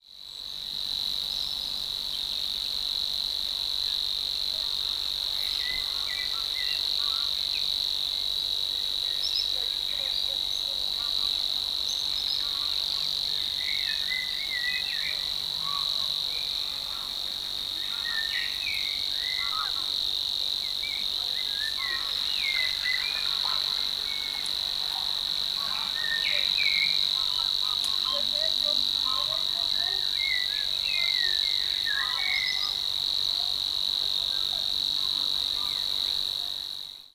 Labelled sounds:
Savi's Warbler (Locustella luscinioides)
- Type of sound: song
- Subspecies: luscinioides
- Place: Discoweiland (near Bergschenhoek), Lansingerland, South Holland, Netherlands
- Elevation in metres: -10
- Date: 2023-05-02 21:00